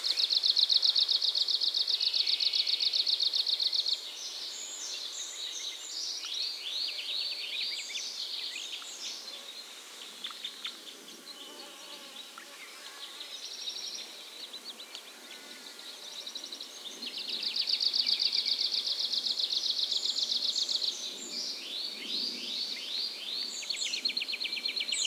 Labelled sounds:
Arctic Warbler (Phylloscopus borealis)
- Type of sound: song
- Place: Kabansk, Kabansky District, Buryatiya Republits, Russian Federation
- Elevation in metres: 460
- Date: 2019-06-21 05:00